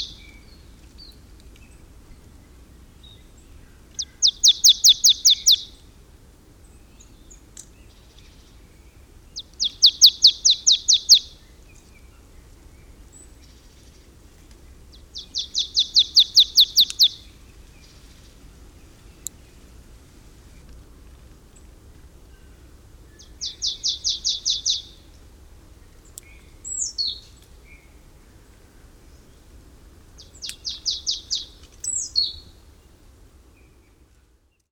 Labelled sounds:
Marsh Tit (Poecile palustris)
- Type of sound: song